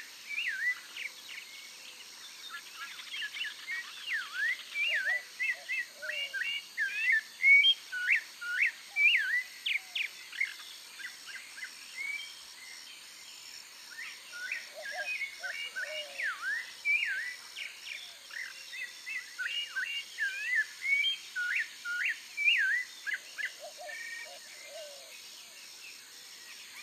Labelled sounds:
Clay-colored Thrush (Turdus grayi)
- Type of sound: song